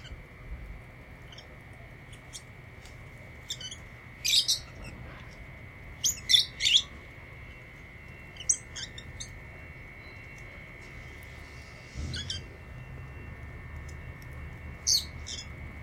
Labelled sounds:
Rosy-faced Lovebird (Agapornis roseicollis)
- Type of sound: call